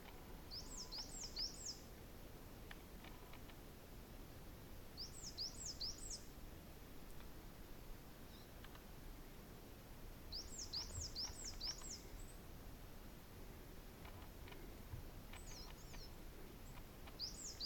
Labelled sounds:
Coal Tit (Periparus ater)
- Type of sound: song